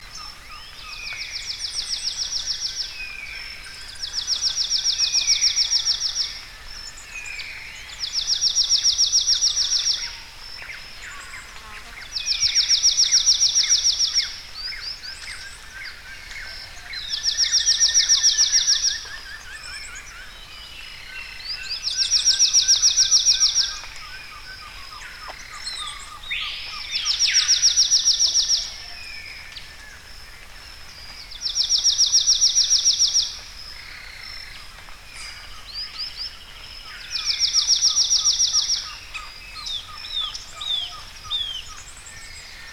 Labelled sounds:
Tooth-billed Wren (Odontorchilus cinereus)
- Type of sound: song
- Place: Rio Cristalino Jungle Lodge, Mato Grosso, Brazil
- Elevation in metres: 200
- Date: 2005-07-21 08:15
- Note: ID certainty 100%. (Archiv. tape 372 side A track 15 seq. C)